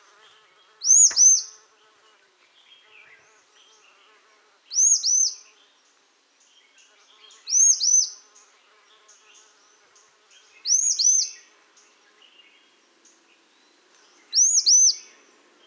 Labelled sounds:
Grey-chinned Minivet (Pericrocotus solaris)
- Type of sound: call
- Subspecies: griseogularis
- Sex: female
- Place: Pak Sha O, Sai Kung District, New Territories, Hong Kong, China
- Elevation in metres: 70
- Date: 2021-11-28 10:30
- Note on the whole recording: Evergreen broadleaf secondary forest edge. Perched, occasionally flycatching. Normalised, 12dB HP 1kHz